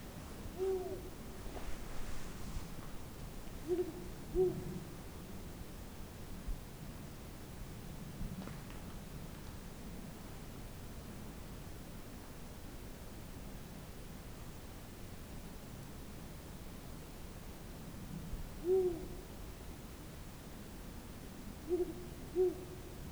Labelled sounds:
Ural Owl (Strix uralensis)
- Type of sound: song
- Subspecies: macroura
- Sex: male
- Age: adult
- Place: Miskolc, Miskolci, Borsod-Abaúj-Zemplén, Hungary
- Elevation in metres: 750
- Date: 2014-04-05 18:46
- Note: Not modified. Edge of mature deciduous forest. Same bird as on XC861833